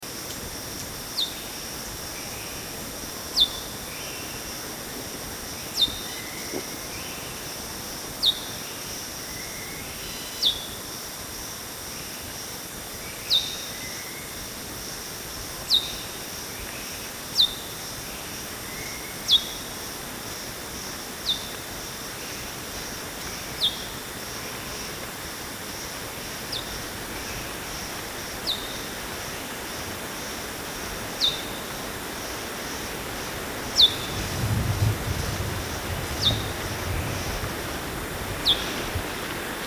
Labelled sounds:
White-faced Starling (Sturnornis albofrontatus)
- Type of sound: call
- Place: Sinharaja Forest Reserve, Sri Lanka
- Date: 1996-06-09
- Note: bird calling from tree top